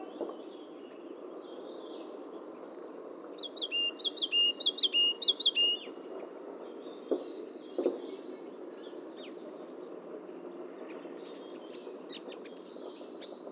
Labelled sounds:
Yellow-cheeked Tit (Machlolophus spilonotus)
- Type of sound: song
- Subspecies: subviridis
- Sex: male
- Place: Laifengshan National Forest Park, Tengchong, Yunnan, China
- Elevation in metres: 1700
- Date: 2014-03-08 08:00